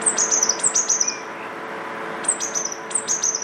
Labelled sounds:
Eurasian Blue Tit (Cyanistes caeruleus)
- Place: Soria Comarca (near Los Llamosos), Soria, Castile and León, Spain
- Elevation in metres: 1000
- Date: 2024-03-12 11:00